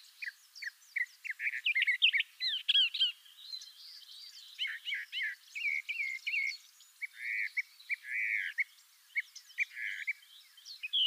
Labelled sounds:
Northern Mockingbird (Mimus polyglottos)
- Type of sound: song